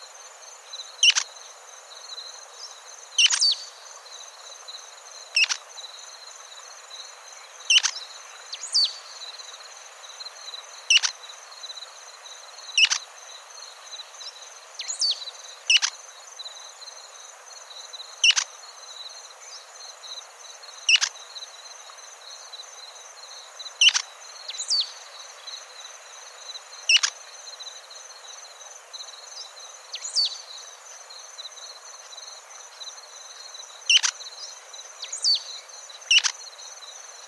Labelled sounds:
Grey-backed Tachuri (Polystictus superciliaris)
- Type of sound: call
- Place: Caraca Monastery, Minas Gerais, Brazil
- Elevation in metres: 1300
- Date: 2016-09-21 15:30